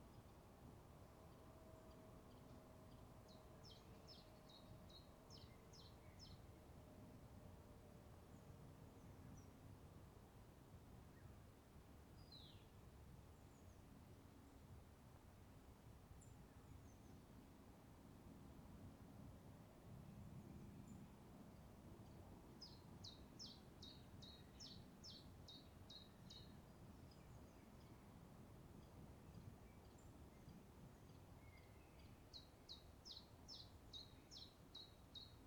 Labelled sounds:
Common Chiffchaff (Phylloscopus collybita)